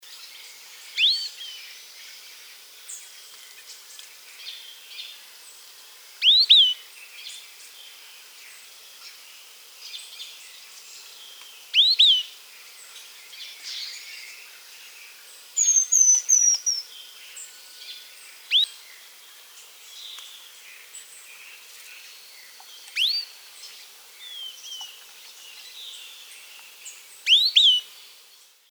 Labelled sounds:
Long-tailed Tyrant (Colonia colonus)
- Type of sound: call
- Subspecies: colonus
- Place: Boa Nova, BA - wet forest, Brazil
- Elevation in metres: 825
- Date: 2001-11-08 07:30